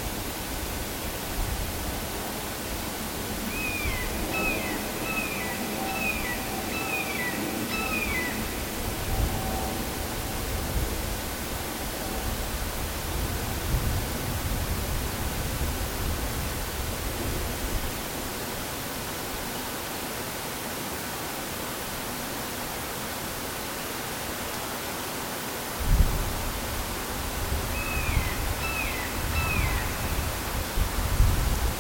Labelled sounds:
Red-shouldered Hawk (Buteo lineatus)
- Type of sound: call